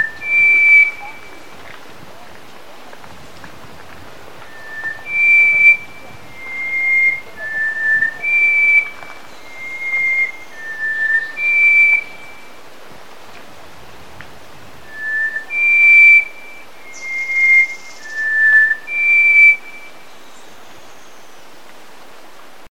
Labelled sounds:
Chestnut-breasted Wren (Cyphorhinus thoracicus)
- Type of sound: song